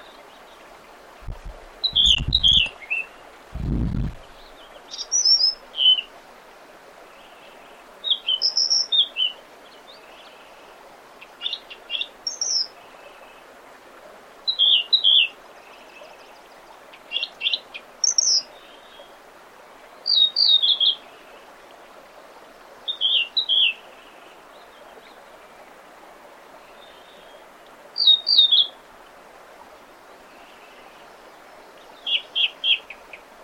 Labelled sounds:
Firethroat (Calliope pectardens)
- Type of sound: song